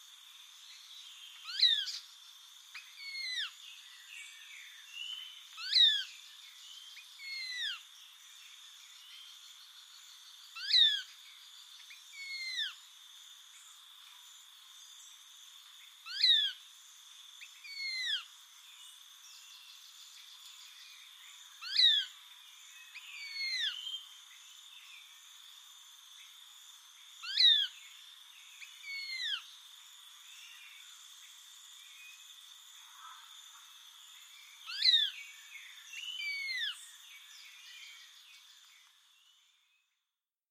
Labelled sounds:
Maranon Spinetail (Synallaxis maranonica)
- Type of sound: song
- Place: El Chorro, Zamora-Chinchipe, Ecuador
- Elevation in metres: 950
- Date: 2015-01-09 10:00